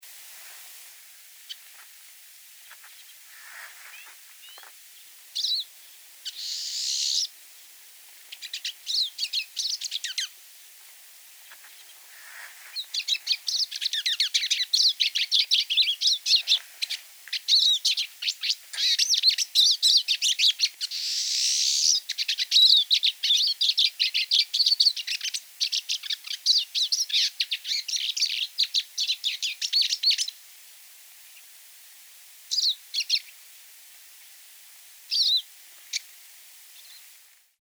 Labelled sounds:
Pine Siskin (Spinus pinus)
- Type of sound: song
- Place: Forêt Montmorency, La Côte-de-Beaupré, Québec, Canada
- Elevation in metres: 650
- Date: 2012-01-28 10:13
- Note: One adult male singing from the top of a 5 meters Balsam Fir